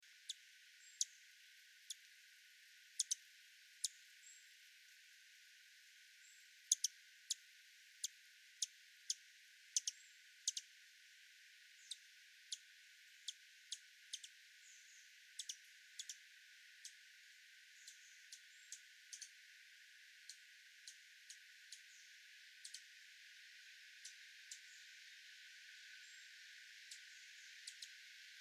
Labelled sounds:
White-eared Hummingbird (Basilinna leucotis)
- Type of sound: call
- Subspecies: leucotis
- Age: adult
- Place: Cañada de León, Santa Catarina Ixtepeji, Oaxaca, Mexico
- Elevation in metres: 2900
- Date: 2021-12-20 07:00